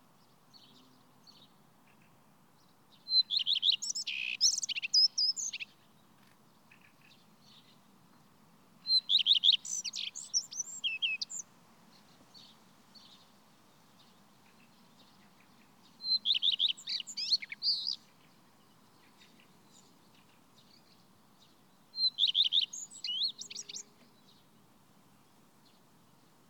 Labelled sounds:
Common Redstart (Phoenicurus phoenicurus)
- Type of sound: song